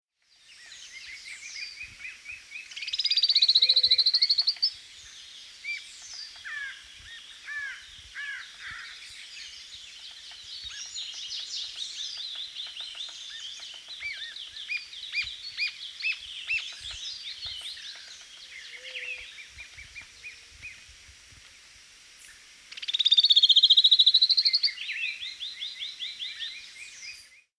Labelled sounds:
Cinereous Becard (Pachyramphus rufus)
- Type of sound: song
- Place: Mana Dulce, Cundinamarca, Colombia
- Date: 2010-01-05 08:00